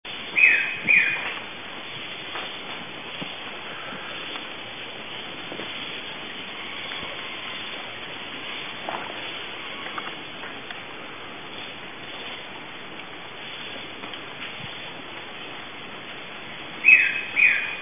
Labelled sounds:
Brownish Twistwing (Cnipodectes subbrunneus)